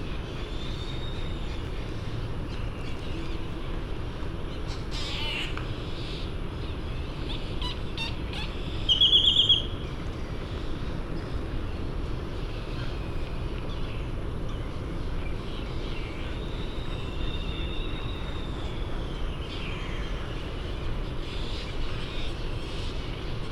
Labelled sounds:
Laysan Albatross (Phoebastria immutabilis)
- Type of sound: call